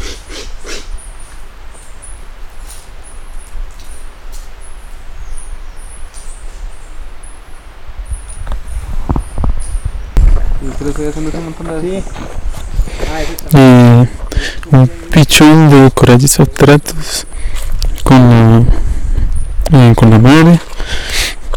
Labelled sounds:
Black Vulture (Coragyps atratus)
- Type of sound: call